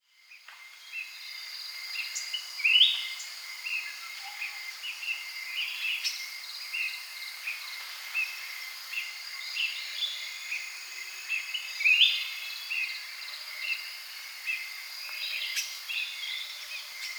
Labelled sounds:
Black-crested Bulbul (Rubigula flaviventris)
- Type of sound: song
- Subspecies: caecilii
- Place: Bentong, Bentong, Pahang, Malaysia
- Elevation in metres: 900
- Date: 2019-07-26 07:30